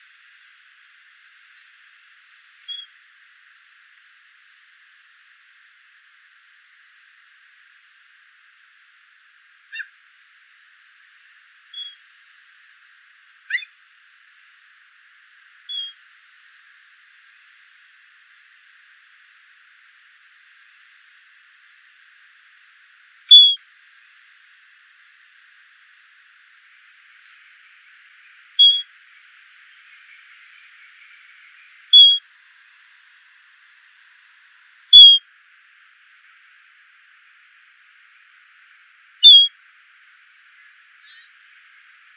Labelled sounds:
Common Gull (Larus canus)
- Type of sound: call
- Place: Petten, Schagen, North Holland, Netherlands
- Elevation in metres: 10
- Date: 2023-05-17 11:00